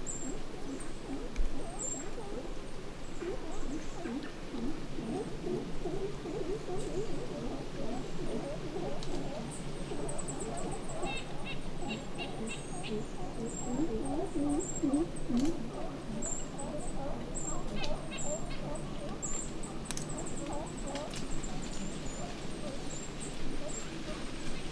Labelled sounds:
Brown Creeper (Certhia americana)
- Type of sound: call